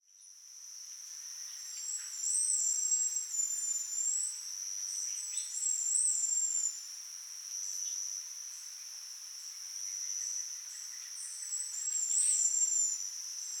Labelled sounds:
Bicol Ground Warbler (Robsonius sorsogonensis)
- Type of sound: call, subsong
- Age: adult
- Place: Real, Quezon, Calabarzon, Philippines
- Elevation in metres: 650
- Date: 2023-07-01 10:30